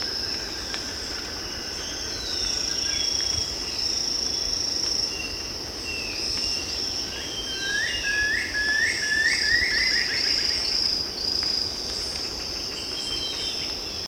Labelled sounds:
Northern Barred Woodcreeper (Dendrocolaptes sanctithomae)
- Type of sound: song